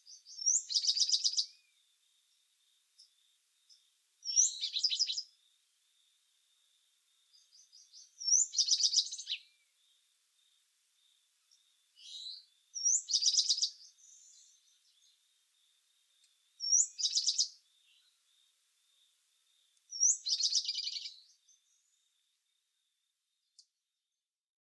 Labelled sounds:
Oaxaca Sparrow (Aimophila notosticta)
- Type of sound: song